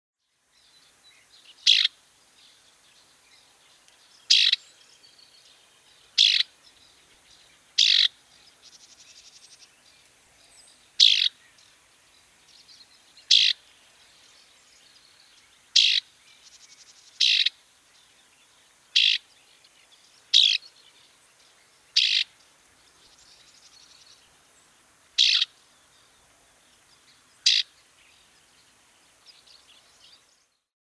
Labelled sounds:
House Wren (Troglodytes aedon)
- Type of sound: call
- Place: Otay Lakes, San Diego Co., California, United States
- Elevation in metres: 140
- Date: 2020-08-26 05:52